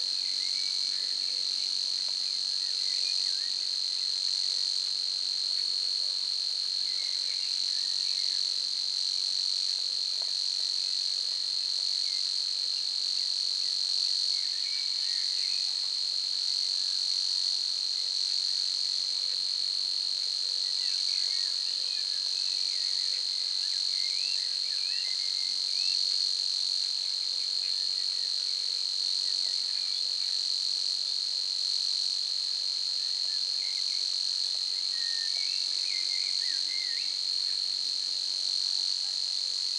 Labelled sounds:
Savi's Warbler (Locustella luscinioides)